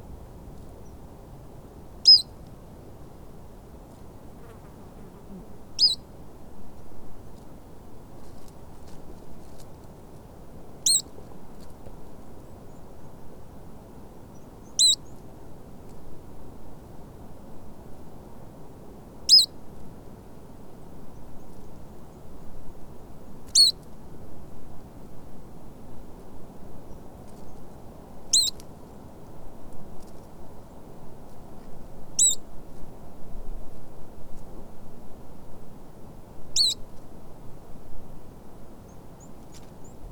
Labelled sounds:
Puna Thistletail (Asthenes helleri)
- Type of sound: call
- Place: Walk to Keara, La Paz, BO, Bolivia
- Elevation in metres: 3000
- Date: 2006-10-03 13:00
- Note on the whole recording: track T1169. Habitat: Grassy, semi-burnt slope. Weather: Cold, overcast. Perch height: 1m. Distance to observer: 4m. Id-ed by: Sight. Sex of main vocalizer: ?. Number vocalizing: 1